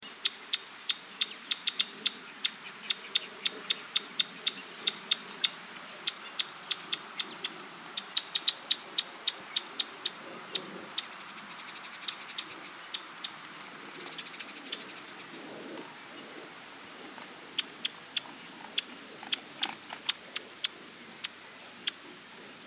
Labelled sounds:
Chinspot Batis (Batis molitor)
- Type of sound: call
- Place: Mjejane Private Game Reserve, Hectorspruit, Mpumalanga, South Africa
- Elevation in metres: 220
- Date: 2017-07-06 17:30
- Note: An interesting clicking call from a bird at sunset